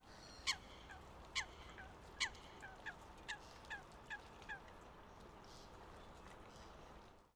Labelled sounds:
Eurasian Coot (Fulica atra)
- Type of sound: call
- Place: Zürich Lake, Zürich, Zürich, Switzerland
- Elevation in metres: 400
- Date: 2020-11-10 16:00